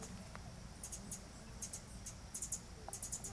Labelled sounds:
Cuban Emerald (Riccordia ricordii)
- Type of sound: call
- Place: Bermejas, E of Playa Giron, Cienfuegos, Cuba
- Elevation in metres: 4
- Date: 2010-12-10 08:31
- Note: call of male feeding